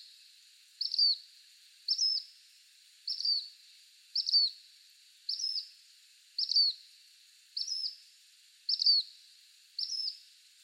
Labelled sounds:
Black Phoebe (Sayornis nigricans)
- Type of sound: dawn song